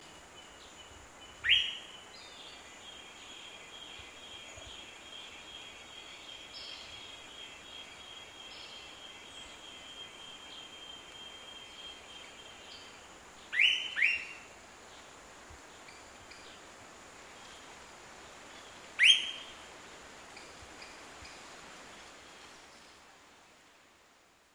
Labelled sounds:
Blue-backed Manakin (Chiroxiphia pareola)
- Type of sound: call
- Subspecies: pareola
- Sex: male
- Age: adult
- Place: Sentier Rorota, Remire-Montjoly, Cayenne, French Guiana
- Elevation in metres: 100
- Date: 2017-08-28 11:30